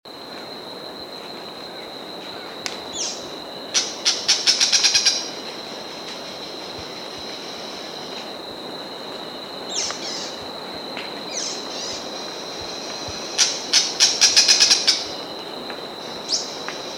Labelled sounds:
Lineated Foliage-gleaner (Syndactyla subalaris)